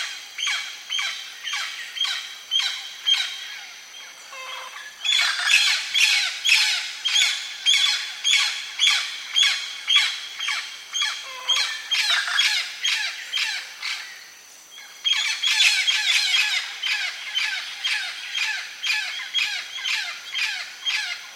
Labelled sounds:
Orange-winged Amazon (Amazona amazonica)
- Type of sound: call